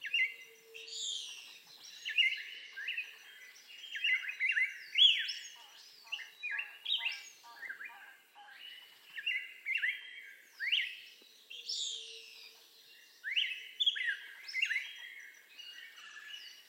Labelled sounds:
Yellow Grosbeak (Pheucticus chrysopeplus)
- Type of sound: dawn song